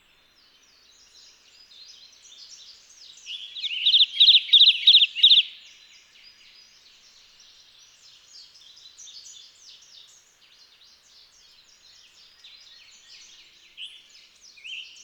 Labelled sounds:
Kentucky Warbler (Geothlypis formosa)
- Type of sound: song